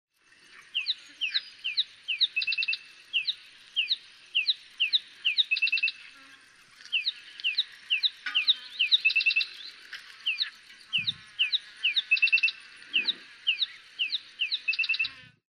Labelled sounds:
Rattling Cisticola (Cisticola chiniana)
- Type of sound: song
- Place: Mopani area, Kruger National Park, Limpopo, South Africa
- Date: 2013-02-08 09:00